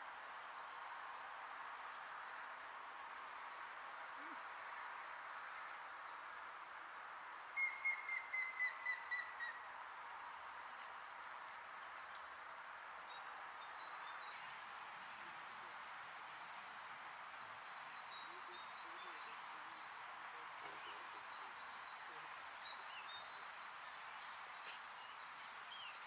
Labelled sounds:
Grey-headed Woodpecker (Picus canus)